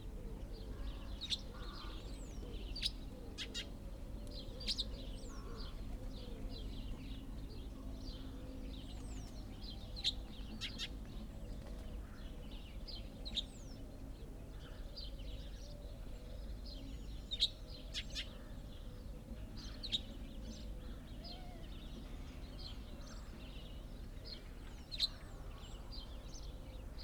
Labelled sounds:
Eurasian Tree Sparrow (Passer montanus)
- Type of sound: call